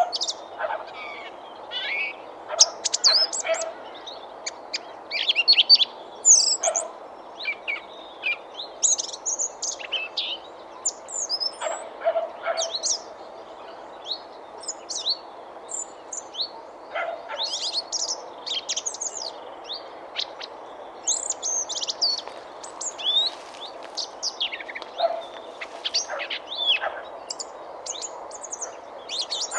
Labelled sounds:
Song Thrush (Turdus philomelos)